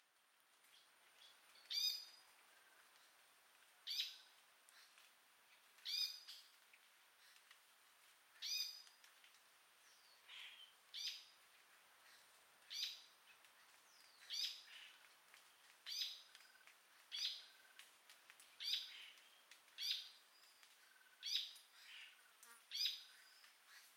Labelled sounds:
Grey-backed Camaroptera (Camaroptera brevicaudata)
- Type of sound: call
- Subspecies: tincta
- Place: Libassa Ecolodge, Margibi, Liberia
- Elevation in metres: 10
- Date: 2015-05-31 11:00